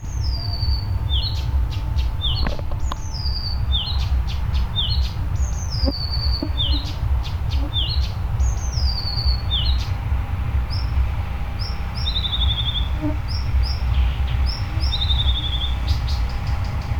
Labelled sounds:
Blyth's Reed Warbler (Acrocephalus dumetorum)
- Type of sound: song
- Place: Smedjebacken, Smedjebacken Municipality, Dalarnas län, Sweden
- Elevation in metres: 110
- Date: 2020-06-27 00:00